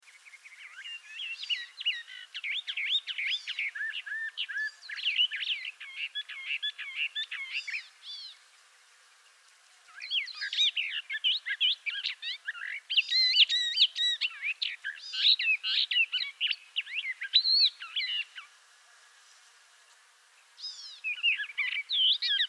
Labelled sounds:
Grey Thrasher (Toxostoma cinereum)
- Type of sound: call, song
- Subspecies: cinereum
- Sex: female, male
- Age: adult
- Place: San Zacarias, S of San Ignacio, Baja California Sur, Mexico
- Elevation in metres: 100
- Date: 2021-04-24 10:21
- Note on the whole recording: from a semi-exposed perch 4 m up on a barely-leafed out acacia, low volume song, then a bit more after interval shortened at 1:32 from low inside a clump; interval shortened at 1:41 for more song from an exposed perch high on a tall cardon; interval shortened at 2:54 for more from about 40 seconds later; calls by mate at 2:13?; interval shortened at 3:48, continuing 7 m up on a cardon; quality variable--loud other birds at times